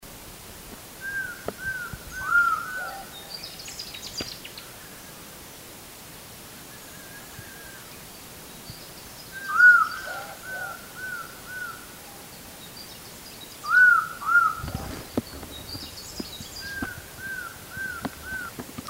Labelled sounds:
Running Coua (Coua cursor)
- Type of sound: song
- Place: Parc Mosa, Ifaty, Toliara, Madagascar
- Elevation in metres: 20
- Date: 2013-11-28 10:30